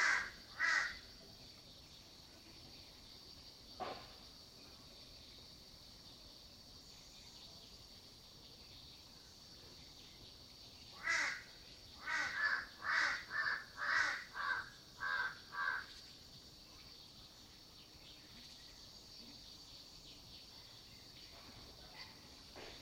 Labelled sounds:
Large-billed Crow (Corvus macrorhynchos)
- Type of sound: call